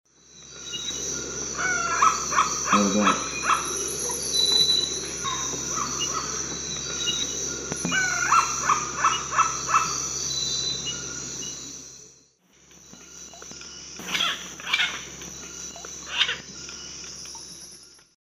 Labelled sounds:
Chestnut Woodpecker (Celeus elegans)
- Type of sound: call
- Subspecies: citreopygius
- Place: Orellana: Right (s) bank Río Napo opposite 'La Selva Lodge' and 'Sacha Lodge', Ecuador
- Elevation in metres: 235